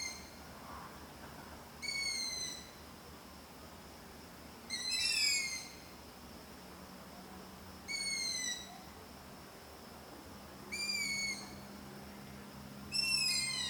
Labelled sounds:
Long-eared Owl (Asio otus)
- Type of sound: begging call